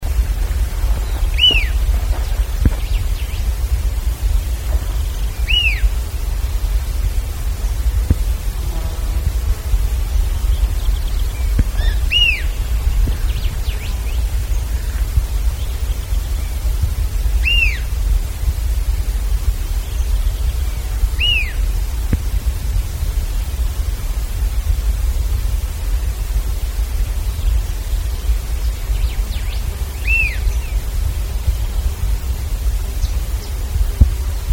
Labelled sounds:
Chilean Elaenia (Elaenia chilensis)
- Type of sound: call
- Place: Catamarca: 680 m SSW La Silleta, Argentina
- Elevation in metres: 2100
- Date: 2022-11-26 08:15